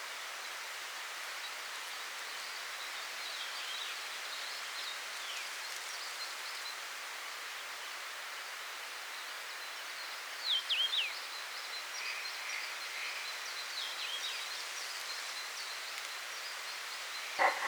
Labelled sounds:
Spotted Nutcracker (Nucifraga caryocatactes)
- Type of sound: call